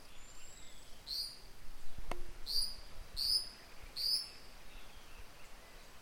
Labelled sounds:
Yellow-olive Flatbill (Tolmomyias sulphurescens)
- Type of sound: song
- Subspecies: sulphurescens
- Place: Rio Bonito de Baixo - Nova Friburgo - RJ, Brazil
- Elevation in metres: 850
- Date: 2015-08-16 12:00